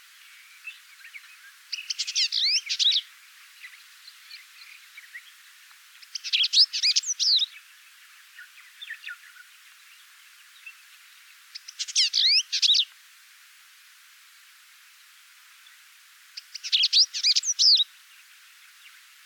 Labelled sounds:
Village Indigobird (Vidua chalybeata)
- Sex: male
- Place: JB Marks Local Municipality, Southern DC, North West, South Africa
- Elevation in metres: 1300
- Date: 2020-03-13 12:00
- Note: Bird calling from telephone wires. Noise reduced